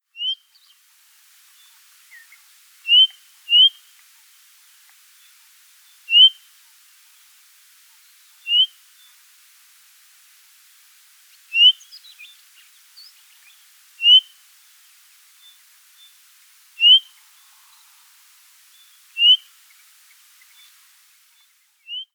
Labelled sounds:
Rufous-naped Lark (Mirafra africana)
- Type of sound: call
- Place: JB Marks Local Municipality, Southern DC, North West, South Africa
- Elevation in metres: 1500
- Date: 2019-09-11 08:30